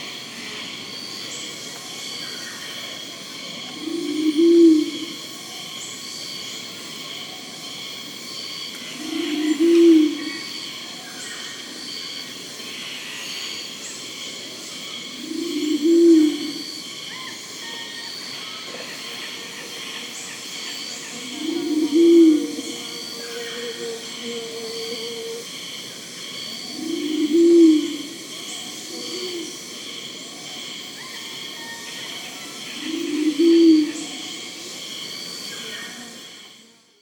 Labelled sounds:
Green Imperial Pigeon (Ducula aenea)
- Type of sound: call